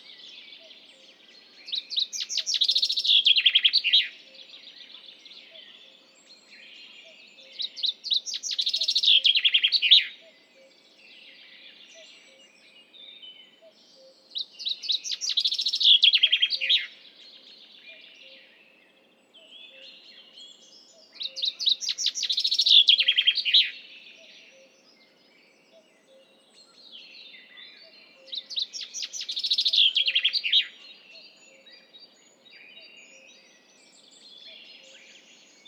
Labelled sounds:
Common Chaffinch (Fringilla coelebs)
- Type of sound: song